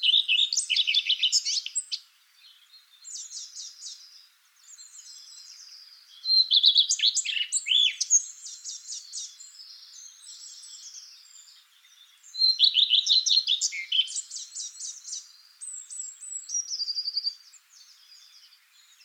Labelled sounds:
Common Redstart (Phoenicurus phoenicurus)
- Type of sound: song